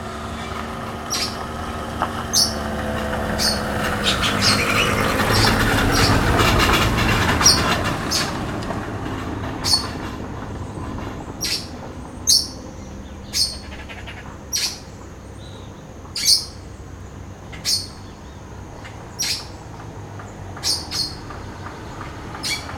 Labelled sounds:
Black-headed Saltator (Saltator atriceps)
- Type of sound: song